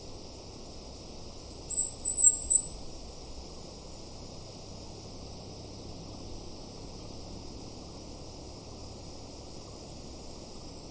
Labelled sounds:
Chestnut-crowned Warbler (Phylloscopus castaniceps)
- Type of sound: call, song
- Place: Tapan Road, West Sumatra, Sumatra, Indonesia
- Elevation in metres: 1100
- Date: 2015-03-02 09:30